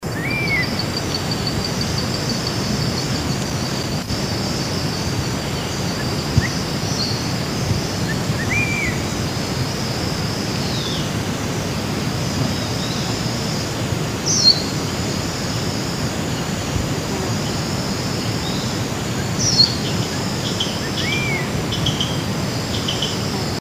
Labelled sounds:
Black Hawk-Eagle (Spizaetus tyrannus)
- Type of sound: song
- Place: left bank of the Amazon River, Óbidos, Pará state, Brazil
- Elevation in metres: 45
- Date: 2009-01-17 10:15